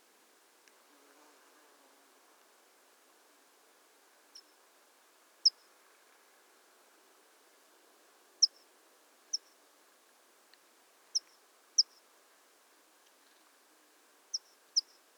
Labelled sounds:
Water Pipit (Anthus spinoletta)
- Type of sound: alarm call